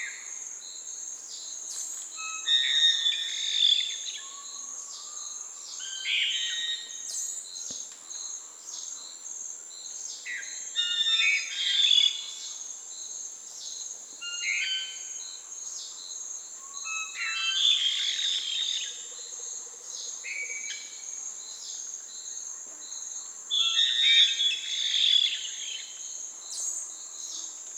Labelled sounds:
White-bellied Parrot (Pionites leucogaster)